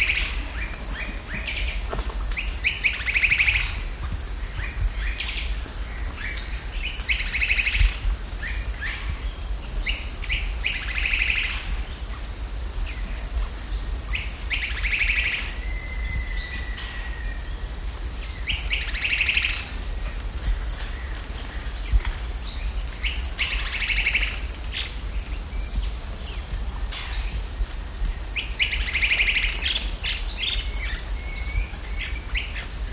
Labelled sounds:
Brown-rumped Foliage-gleaner (Automolus melanopezus)
- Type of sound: song